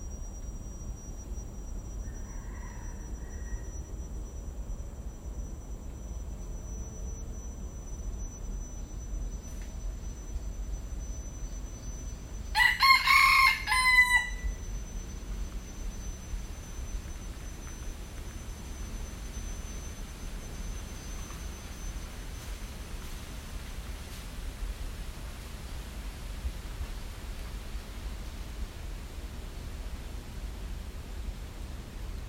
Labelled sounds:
Red Junglefowl (Gallus gallus)
- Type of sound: song